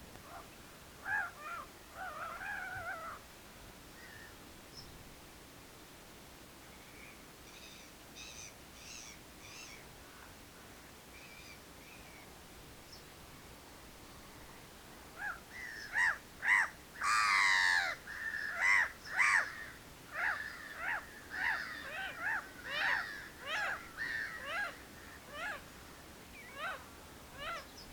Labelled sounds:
Black-headed Gull (Chroicocephalus ridibundus)
- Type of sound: call